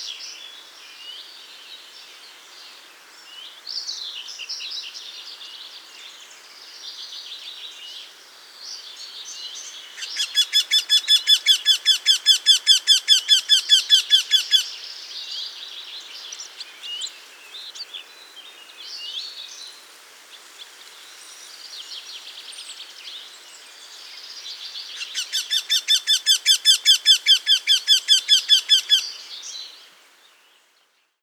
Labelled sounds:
Eurasian Wryneck (Jynx torquilla)
- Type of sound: song